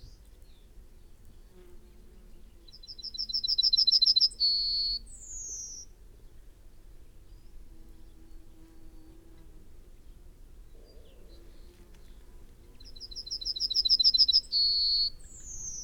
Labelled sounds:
Yellowhammer (Emberiza citrinella)
- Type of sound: song